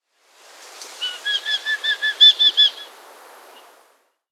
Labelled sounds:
Australian Hobby (Falco longipennis)
- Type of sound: flight call
- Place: Theresa Park, Wollondilly Shire Council, New South Wales, Australia
- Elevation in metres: 70
- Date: 2016-10-19 14:30